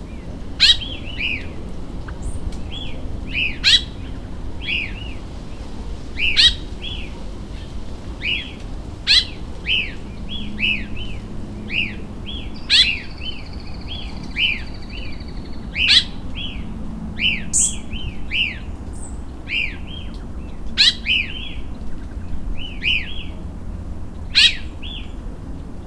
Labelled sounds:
White-crested Elaenia (Elaenia albiceps)
- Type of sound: song